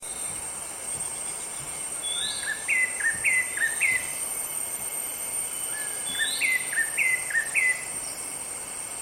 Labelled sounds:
Rufous-tailed Tailorbird (Orthotomus sericeus)
- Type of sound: song
- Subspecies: hesperius
- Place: Sungai Congkak, Selangor, Malaysia
- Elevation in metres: 150
- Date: 2022-05-21 09:30